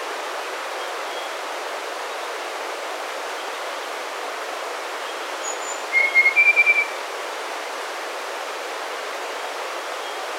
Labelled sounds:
Brown-chested Jungle Flycatcher (Cyornis brunneatus)
- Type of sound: song